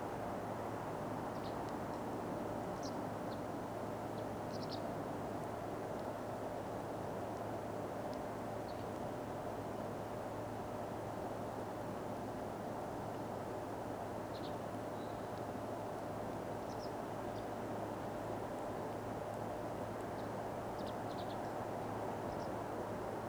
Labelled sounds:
White Wagtail (Motacilla alba)
- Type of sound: nocturnal flight call
- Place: Arrondissement de Meaux (near Mouroux), Seine-et-Marne, Île-de-France, France
- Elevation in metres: 110
- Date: 2024-03-05 05:06